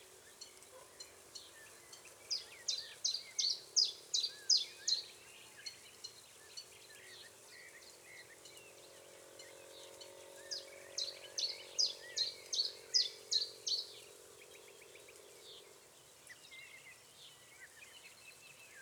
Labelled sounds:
Common Chiffchaff (Phylloscopus collybita)
- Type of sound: song